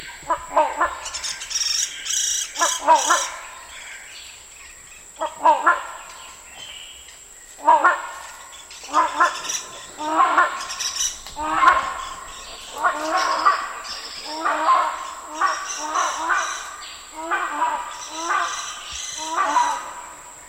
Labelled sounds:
Rhinoceros Hornbill (Buceros rhinoceros)
- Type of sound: call, flight call
- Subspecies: borneoensis
- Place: Menanggol tributary, Lower Kinabatangan River, Sabah, Borneo, Malaysia
- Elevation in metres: 10
- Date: 2013-08-21 08:00